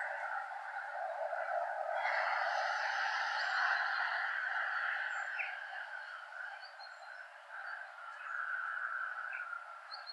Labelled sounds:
Carrion Crow (Corvus corone)
- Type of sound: call